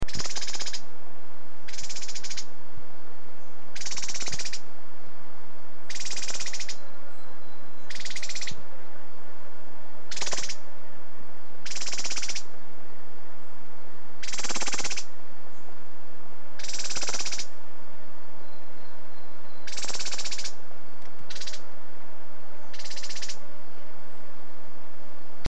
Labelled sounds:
White-bibbed Antbird (Myrmoderus loricatus)
- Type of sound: call
- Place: Reserva Ecológica de Guapiaçu, RJ, Brazil
- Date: 2007-06-05 11:48